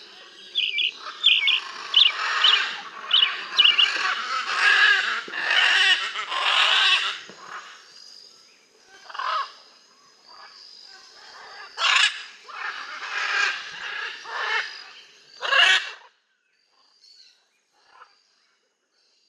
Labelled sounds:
Blue-and-yellow Macaw (Ara ararauna)
- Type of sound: call